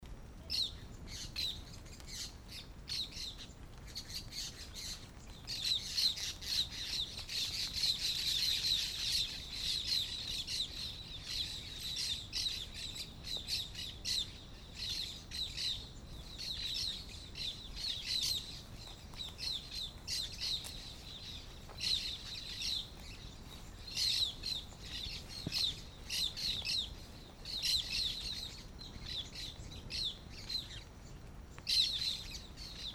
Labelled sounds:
Plain Parakeet (Brotogeris tirica)
- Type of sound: Call
- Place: Alrededores de Fazenda Capricornio, Ubatuba, Sao Paulo, Brazil
- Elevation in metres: 20
- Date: 2004-02-16 11:00